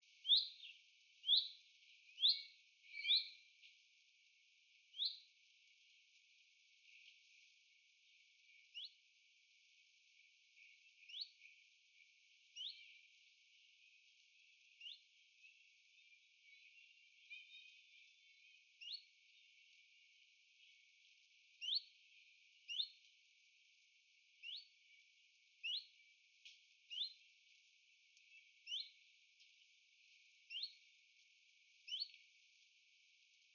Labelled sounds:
Common Chiffchaff (Phylloscopus collybita)
- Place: Arrondissement de l'Haÿ-les-Roses (near Rungis), Val-de-Marne, Île-de-France, France
- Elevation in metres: 80
- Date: 2021-04-17 23:43
- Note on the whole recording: Tiny bird, very difficult to see. Calling in north of France in hte middle of winter (14 °C)